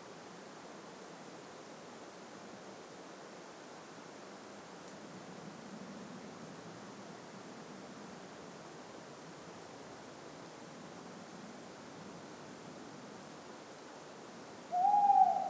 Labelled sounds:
Tawny Owl (Strix aluco)
- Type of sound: song